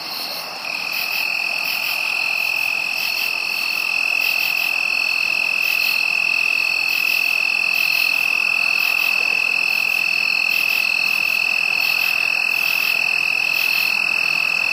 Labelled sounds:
Broad-winged Tree Cricket (Oecanthus latipennis)
- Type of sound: calling song
- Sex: male
- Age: adult
- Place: Yard, Croton, New York, United States
- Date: 2013-09-04 21:50
- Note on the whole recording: Two male Broad-winged Tree Crickets (Oecanthus lattipennis) singing. One is much closer to the microphone than the other. I had tracked them down in their yew bush